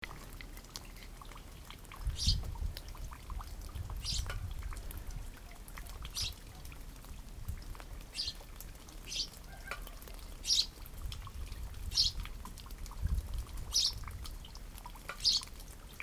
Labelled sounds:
House Sparrow (Passer domesticus)
- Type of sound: call, song
- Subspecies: hyrcanus
- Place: Cəngəmiran, Lerik, Ardabil Province, Azerbaijan
- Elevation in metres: 1100
- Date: 2019-04-01 08:00